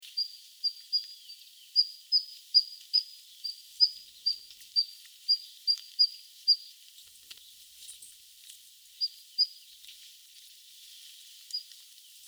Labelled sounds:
Golden Bush Robin (Tarsiger chrysaeus)
- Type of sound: song
- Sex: female
- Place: pangot uttarakhand, India
- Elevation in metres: 2200
- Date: 2016-04-05 16:00